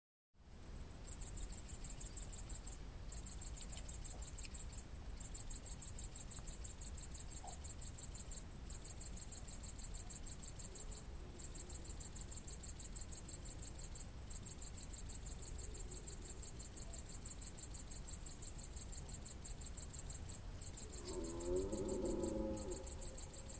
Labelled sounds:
Great Green Bush-cricket (Tettigonia viridissima)
- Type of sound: song
- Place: Gmina Janowo, nidzicki, warmińsko-mazurskie, Poland
- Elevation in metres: 140
- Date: 2018-09-10 19:00
- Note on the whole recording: One of a family of Tettigoniidae? Habitat: extensive forest clearing. The insect sings inside a small pine tree